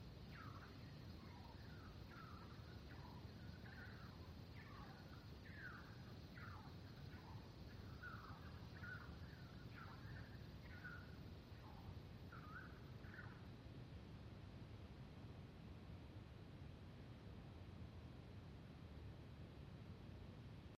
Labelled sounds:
Dusky Friarbird (Philemon fuscicapillus)
- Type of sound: song